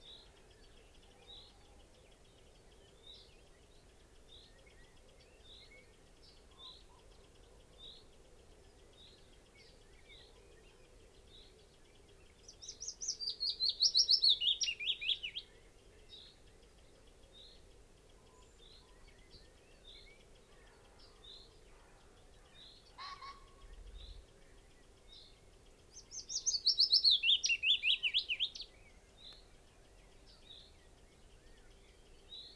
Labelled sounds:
Willow Warbler (Phylloscopus trochilus)
- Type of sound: song